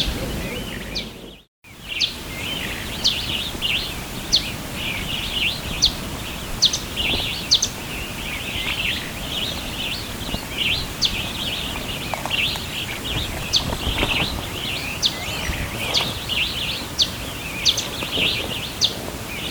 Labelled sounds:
Chilean Elaenia (Elaenia chilensis)
- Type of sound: dawn song